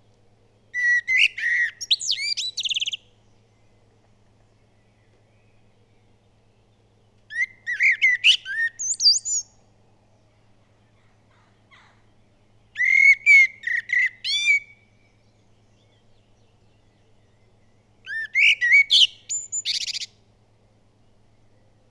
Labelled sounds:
Common Blackbird (Turdus merula)
- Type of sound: song